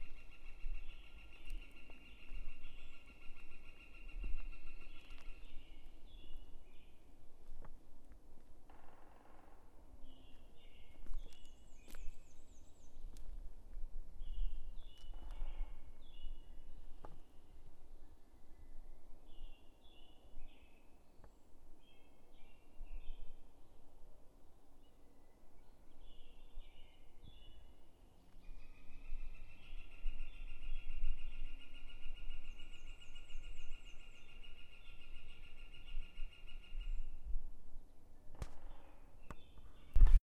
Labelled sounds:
Northern Flicker (Colaptes auratus)